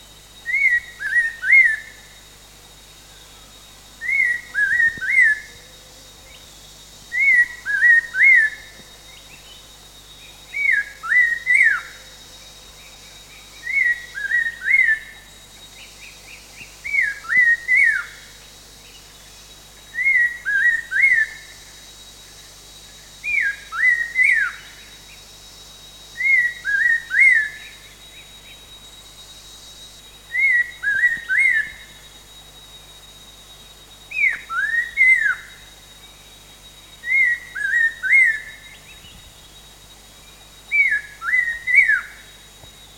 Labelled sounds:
Abbott's Babbler (Malacocincla abbotti)
- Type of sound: song
- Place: Khao Nor Chu Chi, Krabi, Thailand
- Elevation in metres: 70
- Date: 1988-04-29 08:30
- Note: One in lower storey at edge of secondary forest along logging road